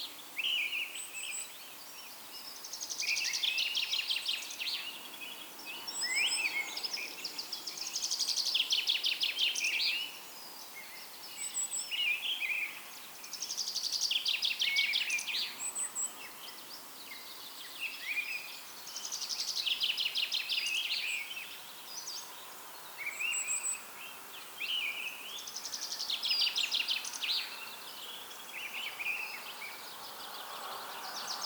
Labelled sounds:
Mistle Thrush (Turdus viscivorus)
- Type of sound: song